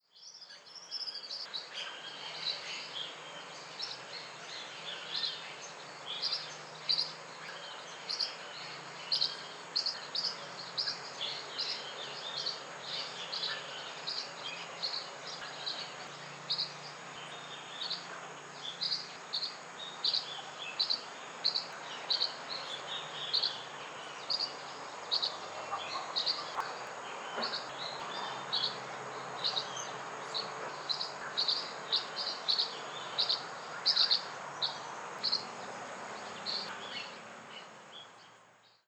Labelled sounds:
Spectacled Parrotlet (Forpus conspicillatus)
- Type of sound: call, flight call, song
- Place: Victoria, Caldas, Colombia
- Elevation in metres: 850
- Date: 2022-07-03 16:48